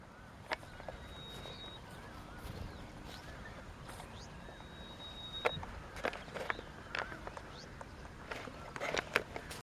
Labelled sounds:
Ashy-crowned Sparrow-Lark (Eremopterix griseus)
- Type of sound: call
- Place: Durgapur, Bardhaman, West Bengal, India
- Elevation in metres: 80
- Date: 2014-04-17 08:30